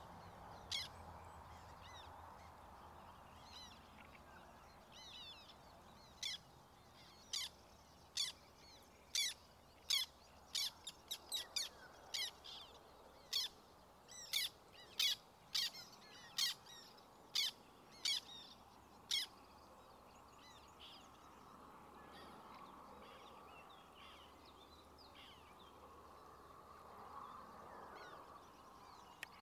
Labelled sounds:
Black Tern (Chlidonias niger)
- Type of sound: alarm call